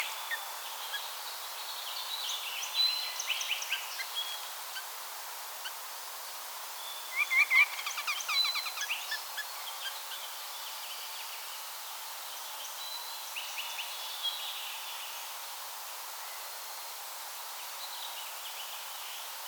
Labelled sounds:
White-breasted Nuthatch (Sitta carolinensis)
- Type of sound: begging call, call, song, hatchling or nestling
- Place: Kelley Point Park, North Portland, Multnomah County, Oregon, United States
- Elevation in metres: 10
- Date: 2020-04-17 11:09